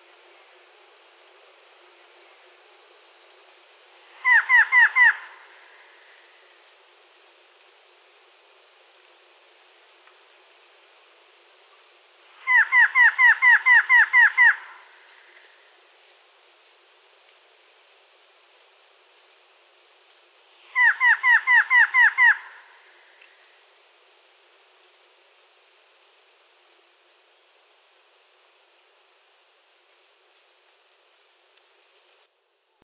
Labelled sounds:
Variable Antshrike (Thamnophilus caerulescens)
- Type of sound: song